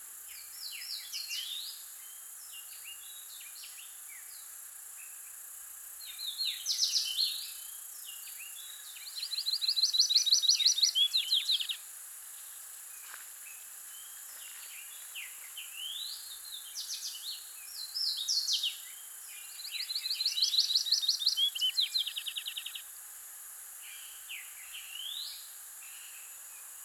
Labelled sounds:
Morelet's Seedeater (Sporophila morelleti)
- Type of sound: song